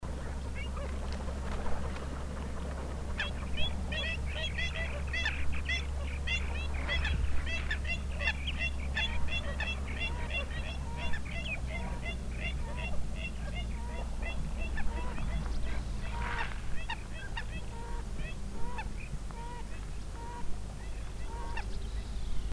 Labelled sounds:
Andean Avocet (Recurvirostra andina)
- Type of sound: alarm call
- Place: A 4 km al SW de Abra Pampa, Jujuy, Argentina
- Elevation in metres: 3500
- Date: 2012-02-13 10:00